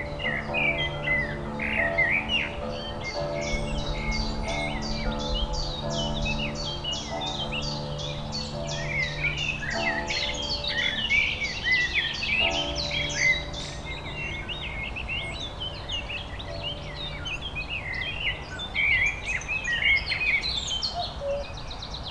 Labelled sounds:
Common Cuckoo (Cuculus canorus)
- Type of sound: song